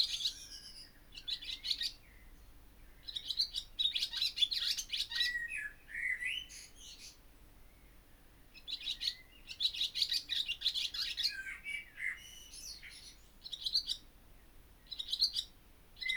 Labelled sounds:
Barn Swallow (Hirundo rustica)
- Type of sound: song